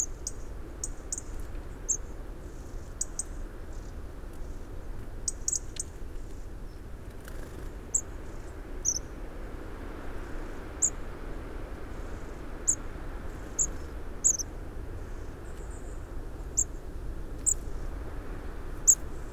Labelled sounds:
Long-tailed Tit (Aegithalos caudatus)
- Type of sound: call